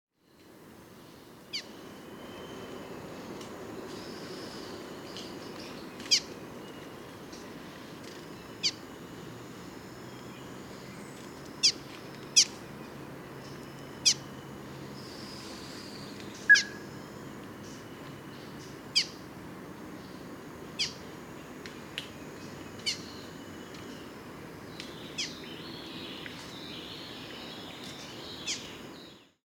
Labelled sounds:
White-shouldered Tanager (Loriotus luctuosus)
- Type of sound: call
- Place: Metropolitan Park, Panama city, Panama
- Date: 2015-02-24 7:00
- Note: Male bird